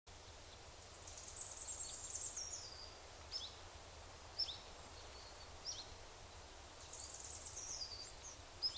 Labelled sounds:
Eurasian Blue Tit (Cyanistes caeruleus)
- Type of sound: song
- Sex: male
- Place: refugio de la serpiente, estepa, Sevilla, Andalucía, Spain
- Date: 2015-12-21
- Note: bosque de repoblación de pinos carrascos en sierra caliza con sotobosque de palmito